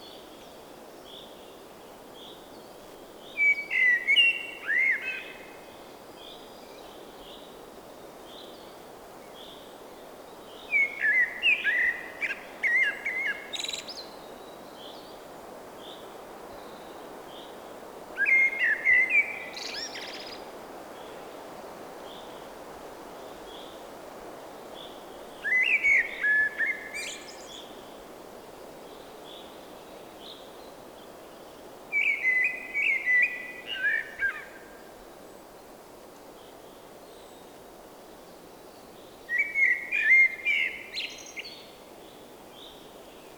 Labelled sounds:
Common Blackbird (Turdus merula)
- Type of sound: song